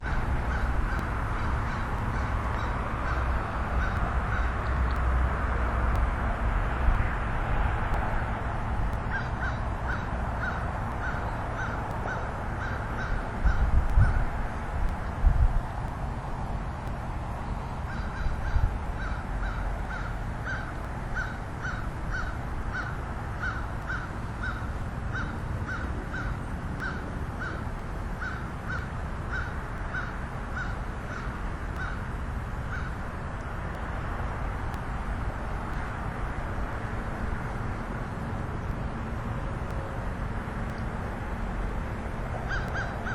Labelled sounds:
American Crow (Corvus brachyrhynchos)
- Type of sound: call
- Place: My old yard, Ossining, New York, United States
- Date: 2011-09-20 16:00